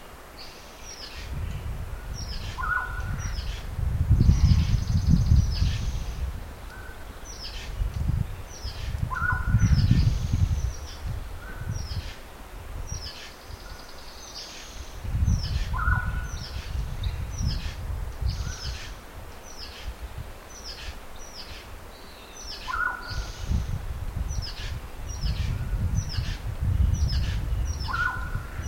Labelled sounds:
Mountain Quail (Oreortyx pictus)
- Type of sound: call